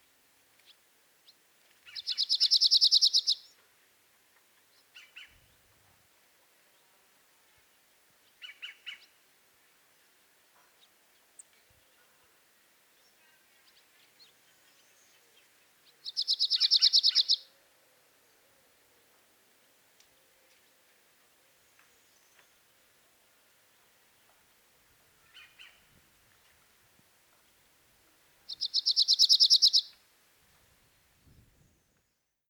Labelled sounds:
Cirl Bunting (Emberiza cirlus)
- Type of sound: song